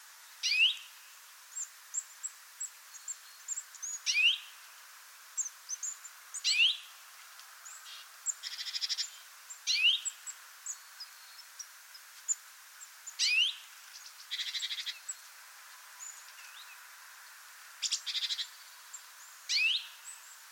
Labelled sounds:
European Greenfinch (Chloris chloris)
- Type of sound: call
- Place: Straumsbukta SNI, Norway
- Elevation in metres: 10
- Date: 2015-02-17 06:00